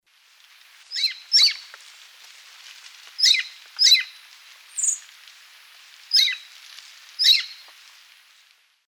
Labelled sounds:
Great Thrush (Turdus fuscater)
- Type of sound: call
- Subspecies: quindio
- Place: Pichincha: Yanacocha, Volcán Pichincha, Ecuador
- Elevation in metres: 3500
- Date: 1998-05-24